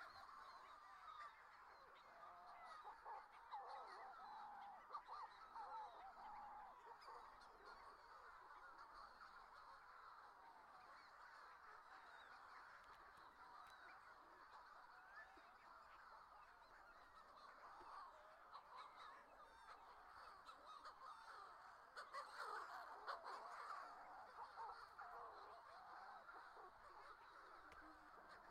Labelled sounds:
Manx Shearwater (Puffinus puffinus)
- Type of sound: call